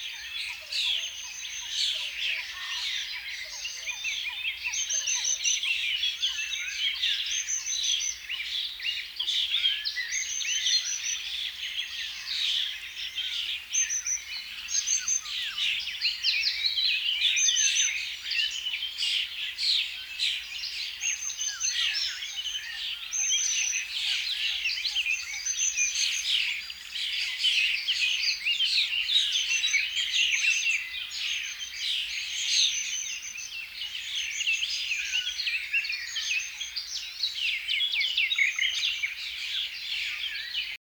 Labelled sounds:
Common Starling (Sturnus vulgaris)